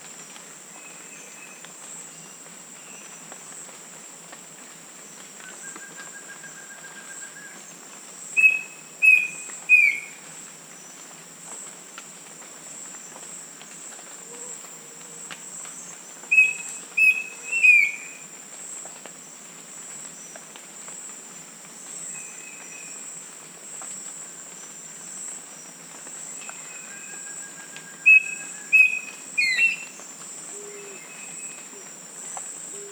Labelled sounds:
Chestnut-backed Antbird (Poliocrania exsul)